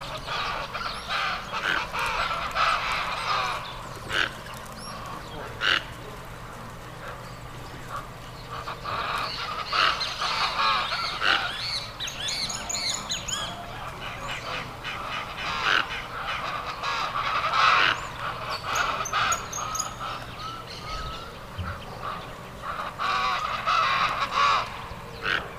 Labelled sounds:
Toco Toucan (Ramphastos toco)
- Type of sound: call
- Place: Fazenda Santa Tereza, Rio Pixaim, Mato Grosso, Brazil
- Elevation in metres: 110
- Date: 2019-08-11 07:30